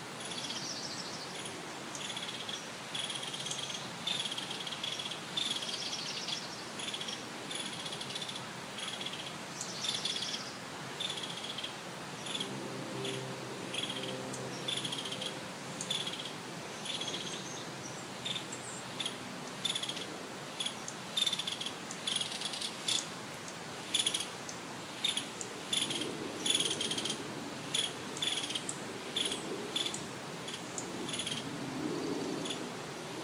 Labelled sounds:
Nuttall's Woodpecker (Dryobates nuttallii)